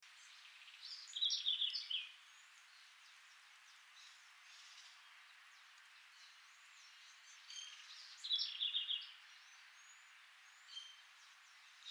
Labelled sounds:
House Wren (Troglodytes aedon)
- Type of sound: song
- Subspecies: rex
- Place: Jardín Botánico, Santa Cruz De La Sierra (near Cotoca), Provincia de Andrés Ibáñez, Departamento de Santa Cruz, Bolivia
- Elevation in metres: 300
- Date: 2021-10-31 16:51